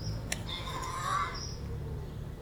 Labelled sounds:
Hooded Crow (Corvus cornix)
- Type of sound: aberrant, call, Moaning
- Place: Berlin-Kreuzberg, Mariannenplatz, Germany
- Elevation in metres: 40
- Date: 2023-05-29 06:53